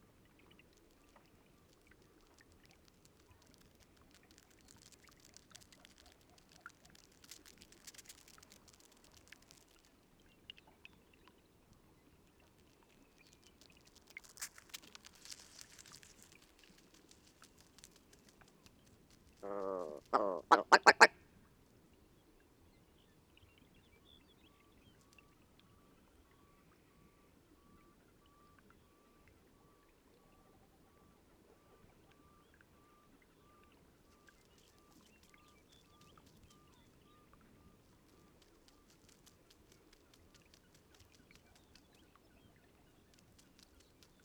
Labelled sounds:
Willow Ptarmigan (Lagopus lagopus)